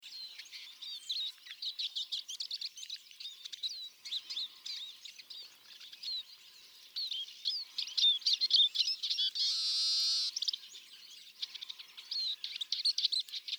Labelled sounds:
Eurasian Siskin (Spinus spinus)
- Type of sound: song
- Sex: male
- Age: adult
- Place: Helgøya, Ringsaker, Hedmark, Norway
- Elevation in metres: 280
- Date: 2022-02-19 13:23